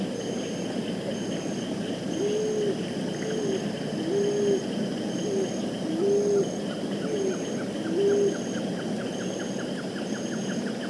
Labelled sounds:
Scaled Pigeon (Patagioenas speciosa)
- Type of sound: song
- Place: Rosário Oeste, Mato Grosso, Brazil
- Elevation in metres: 200
- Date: 2013-11-26 06:20